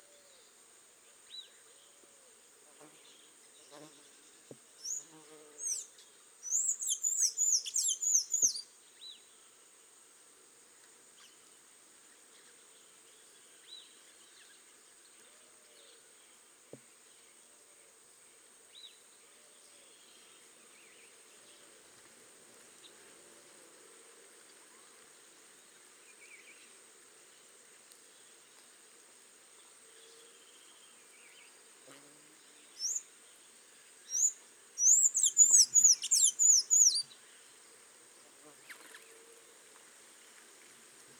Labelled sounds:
Blue-grey Tanager (Thraupis episcopus)
- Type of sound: song
- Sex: male
- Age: adult
- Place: Exaltacion (near El Sara), Yacuma, Departamento del Beni, Bolivia
- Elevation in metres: 160
- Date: 2023-09-02 16:58